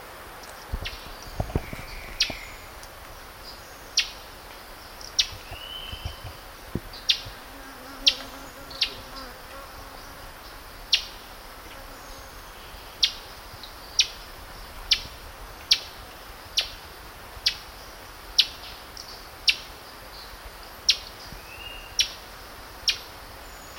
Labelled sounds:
Evergreen Forest Warbler (Bradypterus lopezi)
- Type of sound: call
- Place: Mullers Mountain Lodge, Lushoto, Tanga Region, Tanzania
- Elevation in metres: 1600
- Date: 2019-04-01 08:00